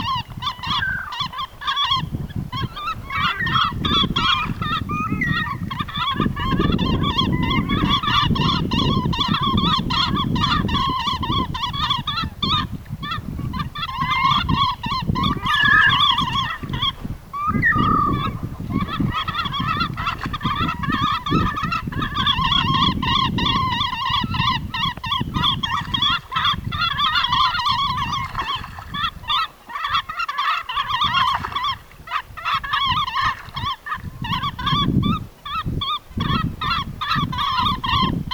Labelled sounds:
Hooded Grebe (Podiceps gallardoi)
- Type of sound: call